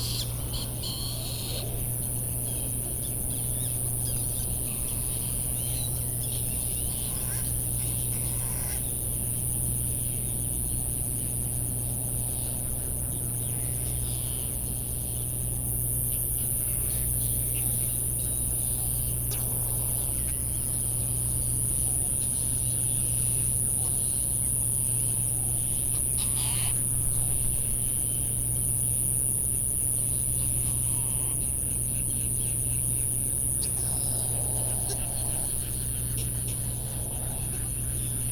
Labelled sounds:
Bonin Petrel (Pterodroma hypoleuca)